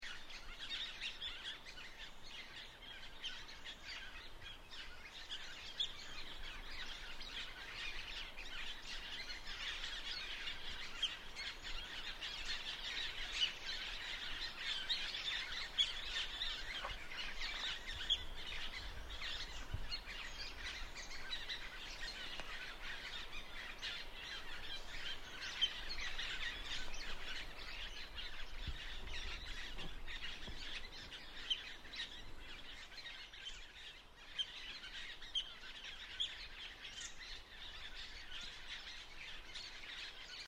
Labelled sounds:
Black Bulbul (Hypsipetes leucocephalus)
- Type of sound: call
- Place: Eaglenest Wildlife Sanctuary, Arunachal Pradesh, India
- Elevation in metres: 2200
- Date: 2010-12-30 14:00